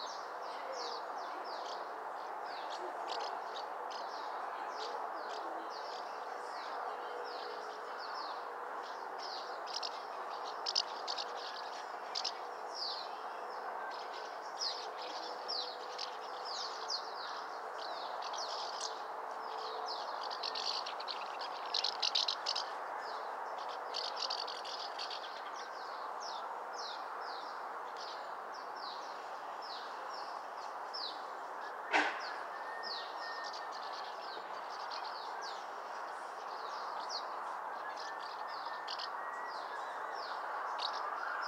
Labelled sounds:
Common House Martin (Delichon urbicum)
- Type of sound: flight call